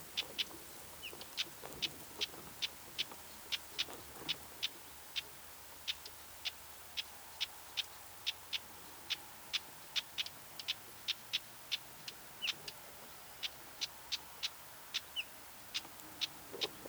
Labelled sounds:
Booted Warbler (Iduna caligata)